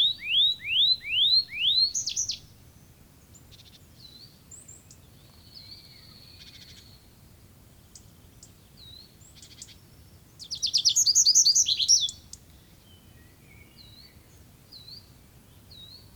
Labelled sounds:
Tree Pipit (Anthus trivialis)
- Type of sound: song